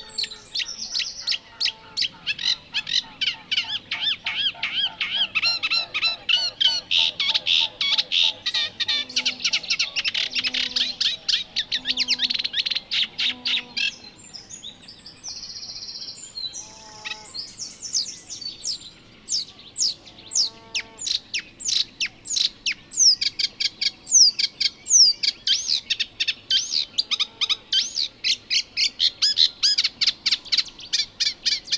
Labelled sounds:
Eurasian Reed Warbler (Acrocephalus scirpaceus)
- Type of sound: song